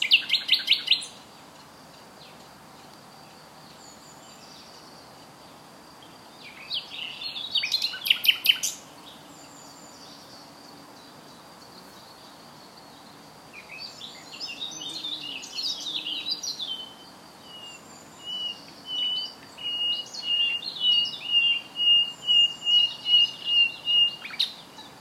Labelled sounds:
Common Nightingale (Luscinia megarhynchos)
- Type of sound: song